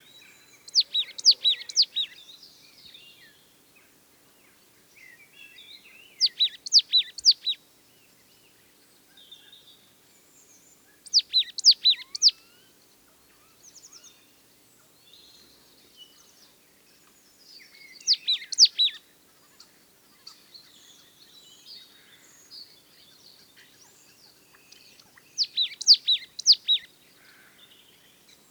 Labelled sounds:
Marsh Tit (Poecile palustris)
- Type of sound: song
- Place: Bolam, Northumberland, England, United Kingdom
- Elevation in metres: 130
- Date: 1987-02-07 09:00